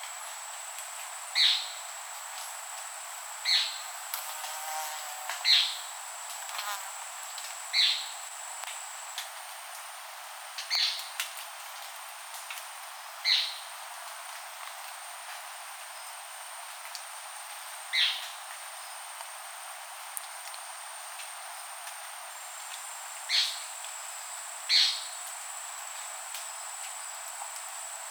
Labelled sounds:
Striated Antbird (Drymophila devillei)
- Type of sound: call
- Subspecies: subochracea
- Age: adult
- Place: Cristalino Jungle Lodge, MT - Taboca Trail, Brazil
- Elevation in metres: 240
- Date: 2019-12-03 09:45
- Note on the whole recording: Bamboo patch in terra firme forest